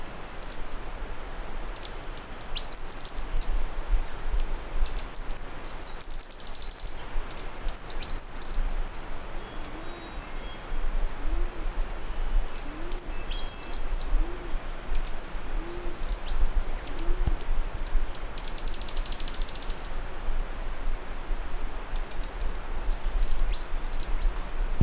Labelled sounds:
Sooty-capped Bush Tanager (Chlorospingus pileatus)
- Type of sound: song
- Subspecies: pileatus
- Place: Savegre Valley, Costa Rica
- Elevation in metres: 2400
- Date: 2022-04-07 08:30